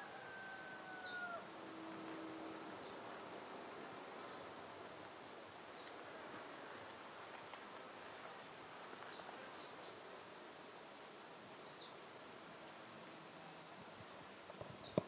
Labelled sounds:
Mountain Chiffchaff (Phylloscopus sindianus)
- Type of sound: call